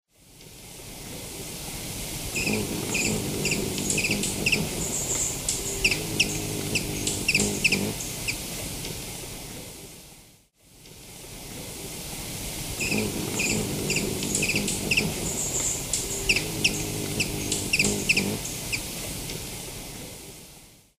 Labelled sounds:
White-booted Racket-tail (Ocreatus underwoodii)
- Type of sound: call, foraging calls, wing beats
- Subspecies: melanantherus
- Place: Pichincha: 1-4 km SSW of Tandayapa, Ecuador
- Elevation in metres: 1900